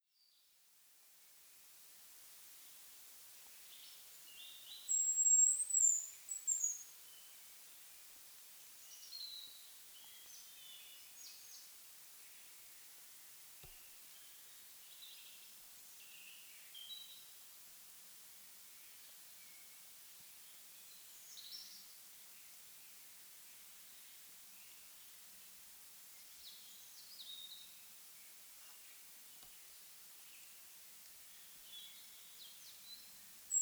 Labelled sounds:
Hazel Grouse (Tetrastes bonasia)
- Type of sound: song
- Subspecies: bonasia
- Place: Vetepere, Järva Parish, Järva maakond, Estonia
- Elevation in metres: 80
- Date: 2019-04-17 18:00